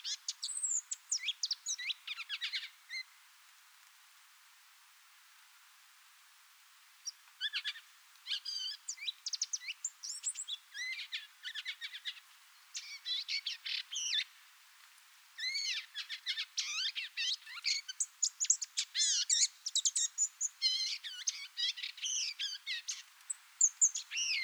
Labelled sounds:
Blue-grey Gnatcatcher (Polioptila caerulea)